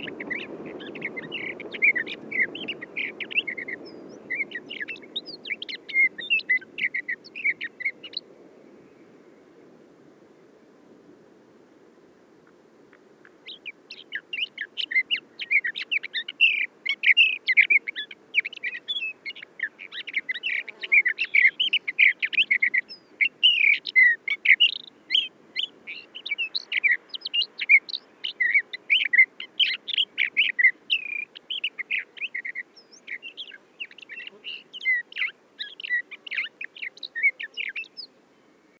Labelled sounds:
Sage Thrasher (Oreoscoptes montanus)
- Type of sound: song